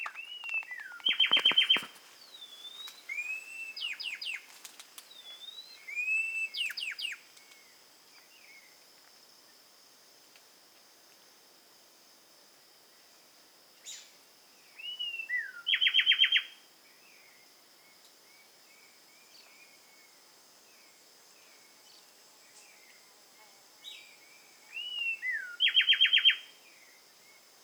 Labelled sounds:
Coraya Wren (Pheugopedius coraya)
- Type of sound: song
- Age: adult
- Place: Mitú Cachivera, Colombia
- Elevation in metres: 200
- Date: 2023-03-04 07:00